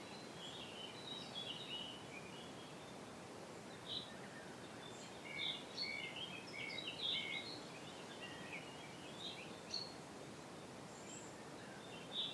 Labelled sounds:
Common Chaffinch (Fringilla coelebs)
- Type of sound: call